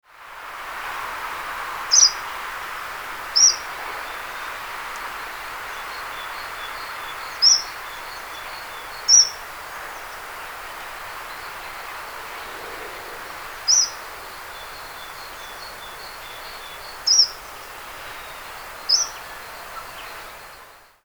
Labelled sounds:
Hume's Leaf Warbler (Phylloscopus humei)
- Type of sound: call
- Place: Katwijk, nachtegaallaan, Netherlands
- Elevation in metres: 5
- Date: 2012-04-11 09:00
- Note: A much less common single-tone call